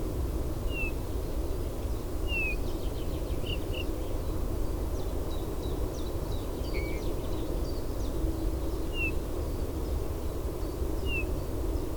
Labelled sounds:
Eurasian Bullfinch (Pyrrhula pyrrhula)